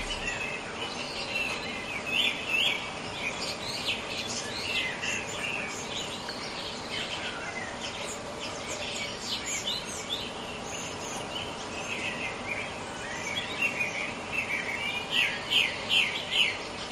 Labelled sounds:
Song Thrush (Turdus philomelos)
- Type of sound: song